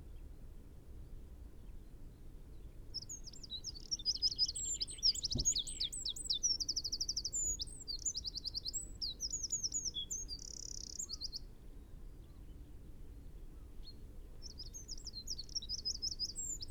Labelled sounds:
Eurasian Wren (Troglodytes troglodytes)
- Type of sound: song